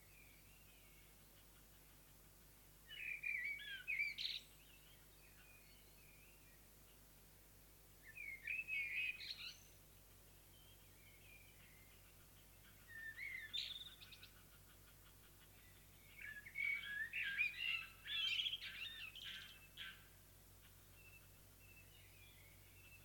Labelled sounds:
Common Blackbird (Turdus merula)
- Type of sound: dawn song